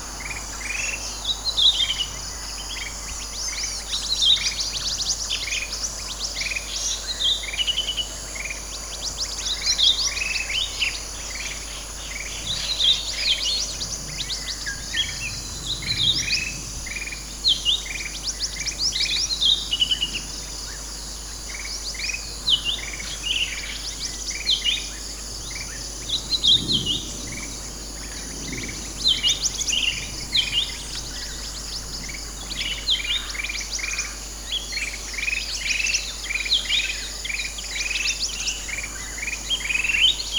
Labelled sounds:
Scarlet Minivet (Pericrocotus speciosus)
- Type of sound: male singing